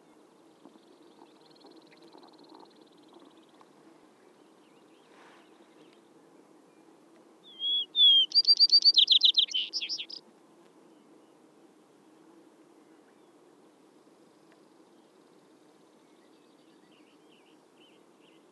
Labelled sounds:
Vesper Sparrow (Pooecetes gramineus)
- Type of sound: song